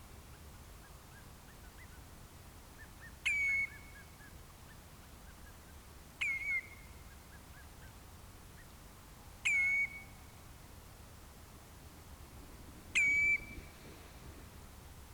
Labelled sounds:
Common Redshank (Tringa totanus)
- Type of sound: call